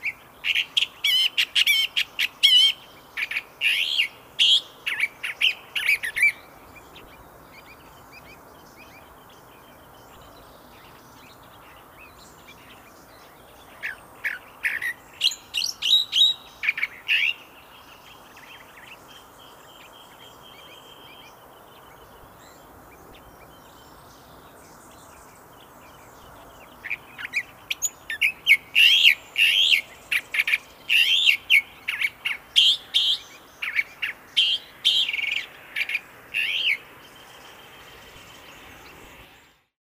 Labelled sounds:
California Thrasher (Toxostoma redivivum)
- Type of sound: call